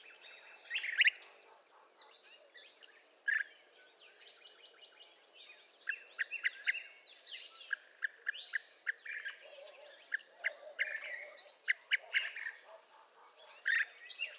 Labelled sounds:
Brown-crested Flycatcher (Myiarchus tyrannulus)
- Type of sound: call